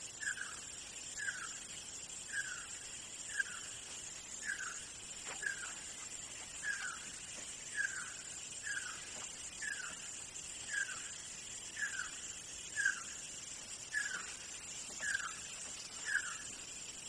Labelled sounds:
Ruddy Kingfisher (Halcyon coromanda)